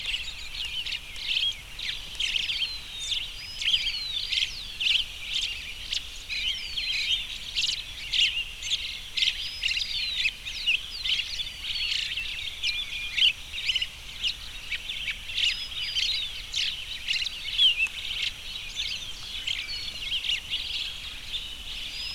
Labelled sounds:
Rufous-collared Thrush (Turdus rufitorques)
- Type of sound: song
- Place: Ocosingo road, Chiapas, Mexico
- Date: 2003-04-13 06:00
- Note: ID certainty 70%. (Archiv. tape 166 side A track 40 seq. A)